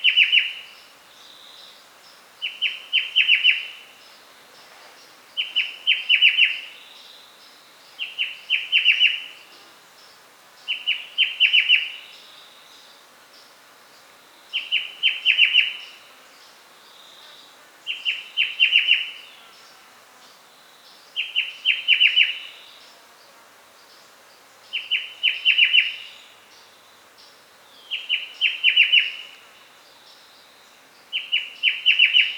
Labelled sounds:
Blyth's Shrike-babbler (Pteruthius aeralatus)
- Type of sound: song